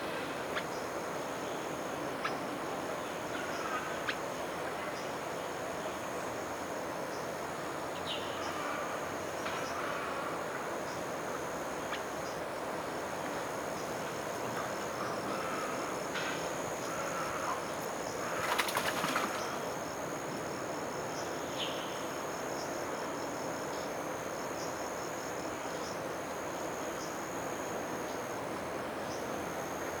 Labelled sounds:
White-breasted Waterhen (Amaurornis phoenicurus)
- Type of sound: call
- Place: Taiwan, Nantou County, Taiwan Province
- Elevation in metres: 260
- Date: 2021-03-23 08:54
- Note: A one-noted call (1,000-6,000Hz)